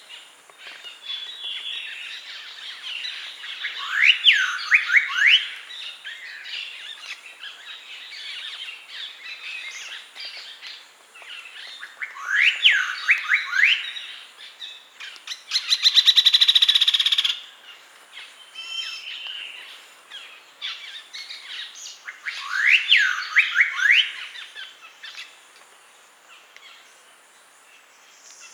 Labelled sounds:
Striated Laughingthrush (Grammatoptila striata)
- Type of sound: song